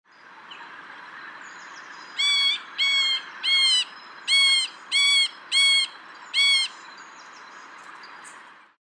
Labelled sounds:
Middle Spotted Woodpecker (Dendrocoptes medius)
- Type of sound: song
- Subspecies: medius
- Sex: female
- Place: Pruszków, pruszkowski, mazowieckie, Poland
- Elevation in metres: 100
- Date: 2015-01-16 14:00